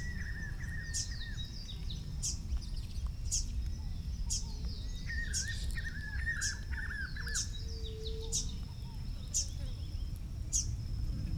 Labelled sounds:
Yellow-bellied Seedeater (Sporophila nigricollis)
- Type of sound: song